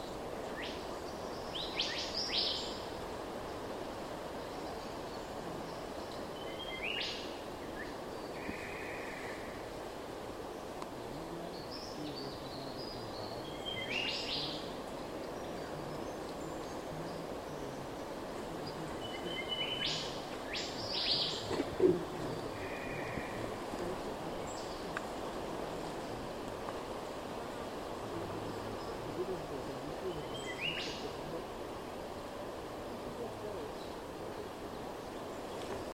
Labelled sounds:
Australian Golden Whistler (Pachycephala pectoralis)
- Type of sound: song